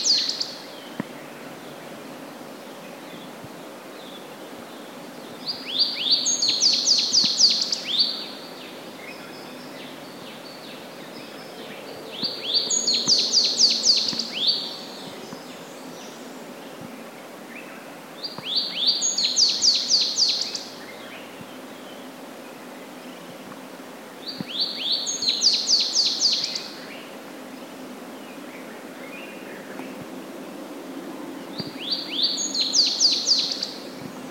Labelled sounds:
Striped Pipit (Anthus lineiventris)
- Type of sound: song
- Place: Makhado (near Louis Trichardt), Far North, Limpopo, South Africa
- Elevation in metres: 1100
- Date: 2017-06-05 05:30
- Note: Montane forest, Soutpansberg